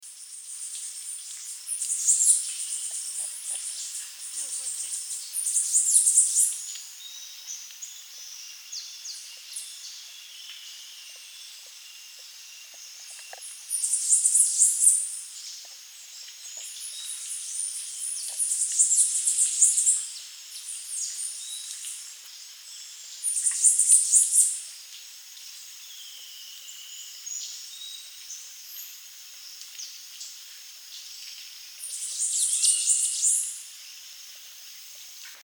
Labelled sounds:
Bananaquit (Coereba flaveola)
- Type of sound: song
- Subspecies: mexicana
- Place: Rincon, Osa, Puntarenas, Costa Rica
- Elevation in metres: 10
- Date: 2015-12-14 08:16